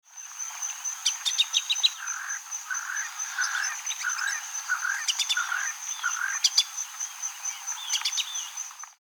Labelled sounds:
Marico Sunbird (Cinnyris mariquensis)
- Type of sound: call
- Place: Gwassi Hills (eastern foothills), Nyanza, Kenya
- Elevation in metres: 1300
- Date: 2017-03-26 08:00